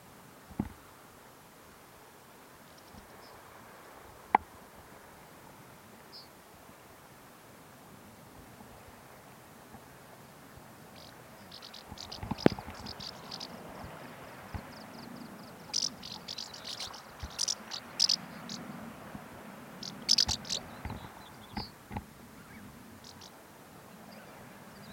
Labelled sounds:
Common House Martin (Delichon urbicum)